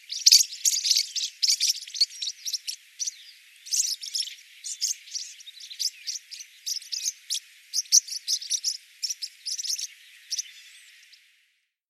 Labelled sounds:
Pacific Parrotlet (Forpus coelestis)
- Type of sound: call, flight call
- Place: Ayampe river valley, Ecuador
- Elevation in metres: 80
- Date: 2015-01-24 07:00